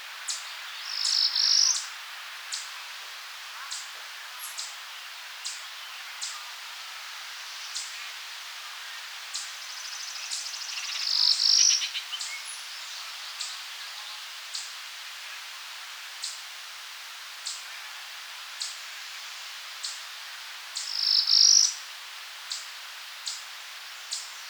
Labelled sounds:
Cerulean Warbler (Setophaga cerulea)
- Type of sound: song